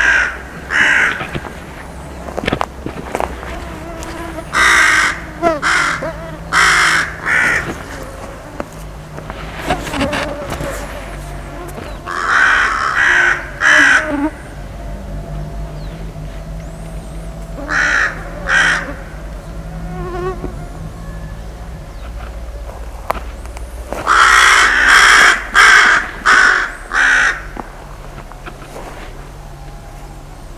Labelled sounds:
Carrion Crow (Corvus corone)
- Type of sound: anxious screams at the cat